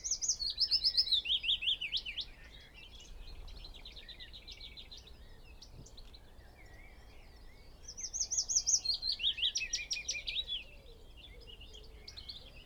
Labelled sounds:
Willow Warbler (Phylloscopus trochilus)
- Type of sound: song